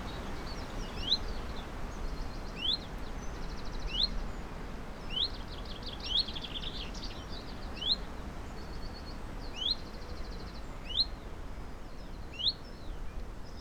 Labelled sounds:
Common Chiffchaff (Phylloscopus collybita)